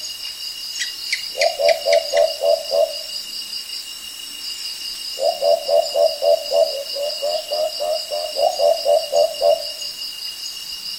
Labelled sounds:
Alor Boobook (Ninox plesseni)
- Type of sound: song